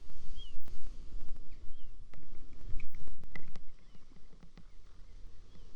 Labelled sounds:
Little Ringed Plover (Charadrius dubius)
- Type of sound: call
- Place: Rosslare Harbour, Wexford, County Wexford, Ireland
- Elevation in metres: 20
- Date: 2022-08-21 06:00